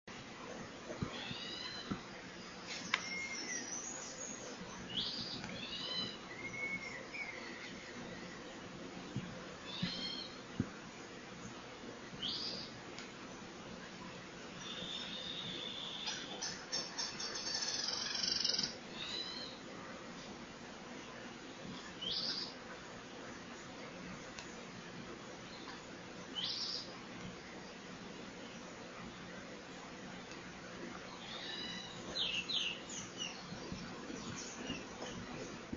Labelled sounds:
Slaty-backed Nightingale-Thrush (Catharus fuscater)
- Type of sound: call
- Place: Quebrada Shambo, Zona Reservada Laquipampa, Ferrenafe, Lambayeque, Peru
- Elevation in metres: 1400